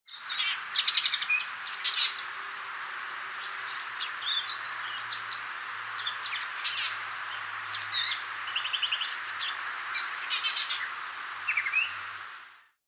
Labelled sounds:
Austral Blackbird (Curaeus curaeus)
- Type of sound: song
- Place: Jardín Botánico Nacional, Viña del Mar, Chile
- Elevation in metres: 69
- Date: 2012-08-08
- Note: Jardín Botánico Nacional, Viña del Mar